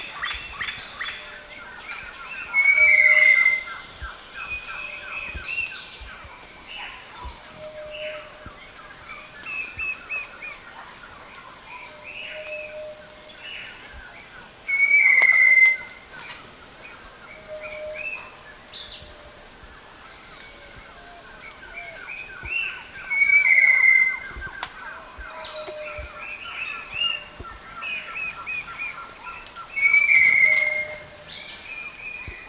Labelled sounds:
Little Tinamou (Crypturellus soui)
- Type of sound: song
- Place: Caño Colorado, Monagas, Venezuela
- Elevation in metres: 0
- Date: 1994-03-31
- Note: ID certainty 100%. (Archiv. tape 8 side B track 34 seq. A)